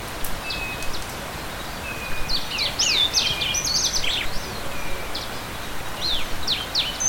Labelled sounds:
Muisca Antpitta (Grallaria rufula)
- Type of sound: song
- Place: Reserva Guaquira, Vereda Pueblo Nuevo, Ubaque, Cundinamarca, Colombia
- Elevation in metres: 2800
- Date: 2017-03-20 06:30
- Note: One individual heard on forest edge of elfin forest near a creek. Recording distance was probably 10 meters